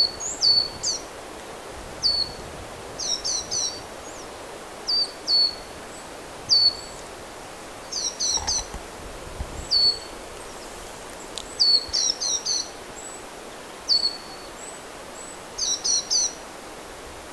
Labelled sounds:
Coal Tit (Periparus ater)
- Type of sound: call